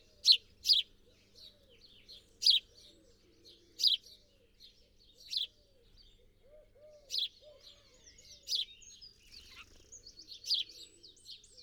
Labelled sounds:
House Sparrow (Passer domesticus)
- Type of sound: call